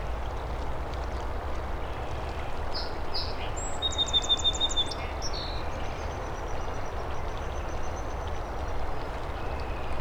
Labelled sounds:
Song Sparrow (Melospiza melodia)
- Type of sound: song